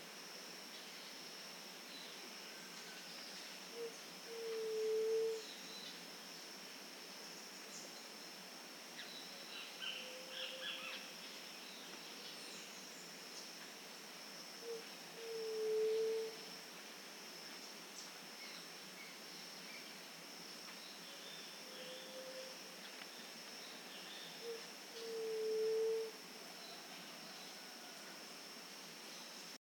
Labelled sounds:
White-tipped Dove (Leptotila verreauxi)
- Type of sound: song